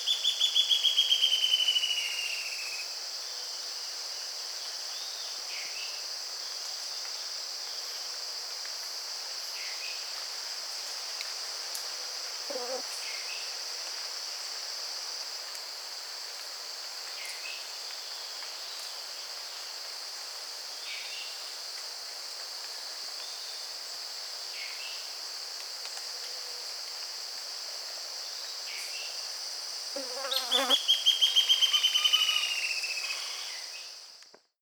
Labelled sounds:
Inambari Woodcreeper (Lepidocolaptes fatimalimae)
- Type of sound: song